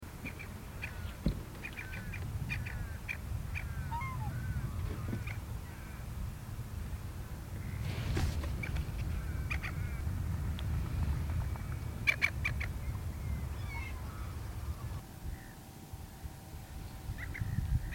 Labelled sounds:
Brown Falcon (Falco berigora)
- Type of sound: flight call
- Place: Point Wilson, Victoria, Australia
- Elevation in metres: 0
- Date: 2021-06-19 09:15
- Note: A pair of birds calling to each other while flying over a road between wetlands